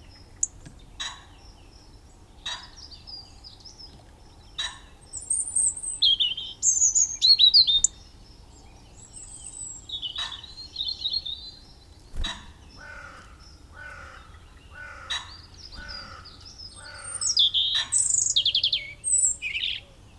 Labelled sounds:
European Robin (Erithacus rubecula)
- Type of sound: song